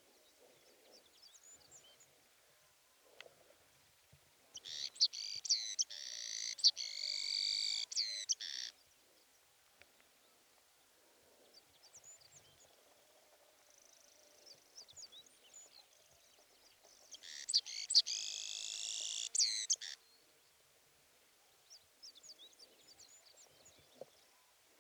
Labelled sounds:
Pechora Pipit (Anthus gustavi)
- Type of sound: song